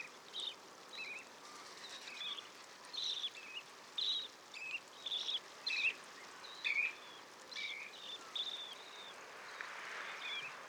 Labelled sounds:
Dunlin (Calidris alpina)
- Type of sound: call, flight call
- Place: Île-de-Sein, Finistère, Bretagne, France
- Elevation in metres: 0
- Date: 2020-08-31 07:00